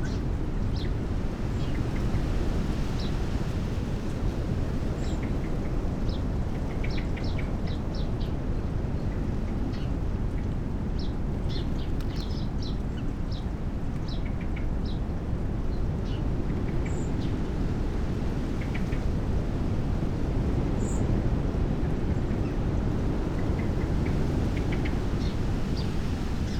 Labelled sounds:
Eurasian Tree Sparrow (Passer montanus)